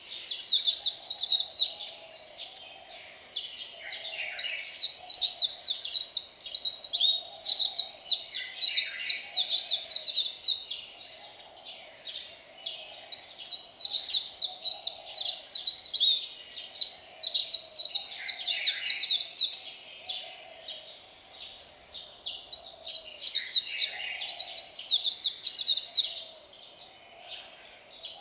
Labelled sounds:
Swinhoe's White-eye (Zosterops simplex)
- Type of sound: dawn song